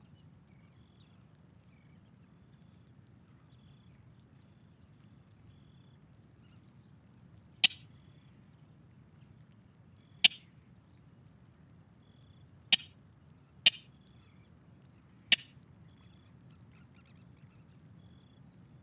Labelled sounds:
Ridgway's Rail (Rallus obsoletus)
- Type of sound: call